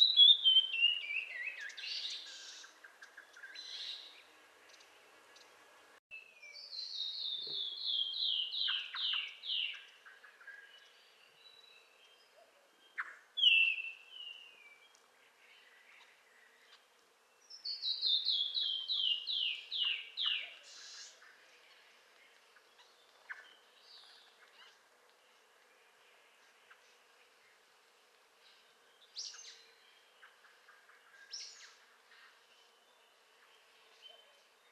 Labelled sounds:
Canyon Wren (Catherpes mexicanus)
- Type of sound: song